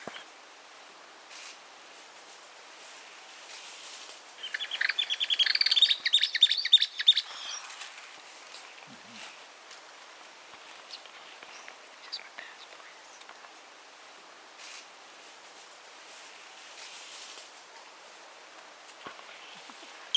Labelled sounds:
Des Murs's Wiretail (Sylviorthorhynchus desmurii)
- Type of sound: song
- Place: Puerto Montt (near Lenca), Llanquihue, Los Lagos, Chile
- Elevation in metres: 480
- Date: 2023-11-03 17:00